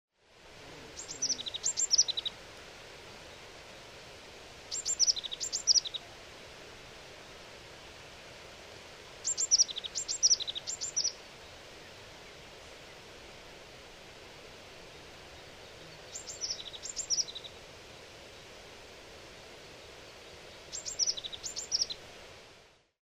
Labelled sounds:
Azure Tit (Cyanistes cyanus)
- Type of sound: song
- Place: Ile Alatau NP--Kaskelen Valley, Kazakhstan
- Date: 2023-05-17 08:00